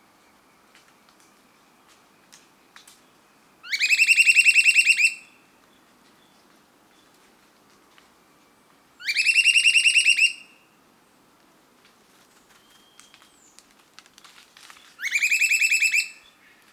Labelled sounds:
Grey-hooded Attila (Attila rufus)